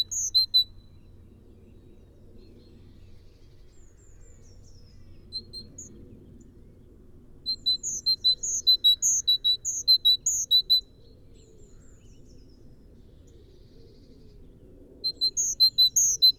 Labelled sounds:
Great Tit (Parus major)
- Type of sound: call